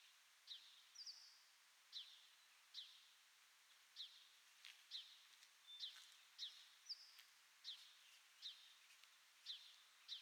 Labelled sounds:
House Sparrow (Passer domesticus)